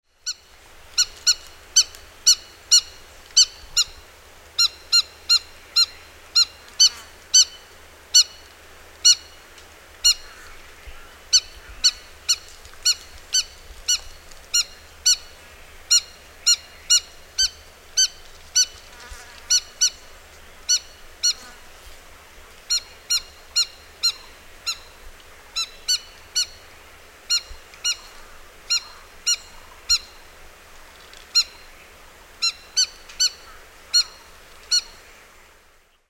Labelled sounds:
River Lapwing (Vanellus duvaucelii)
- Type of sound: song
- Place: Nameri National Park, Assam, India
- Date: 2007-03-31